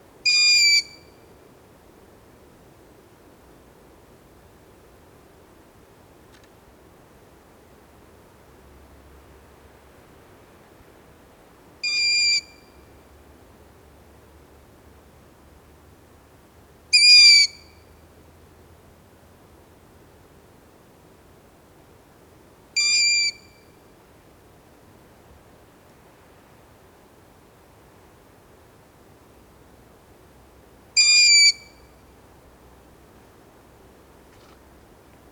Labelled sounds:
Long-eared Owl (Asio otus)
- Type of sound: begging call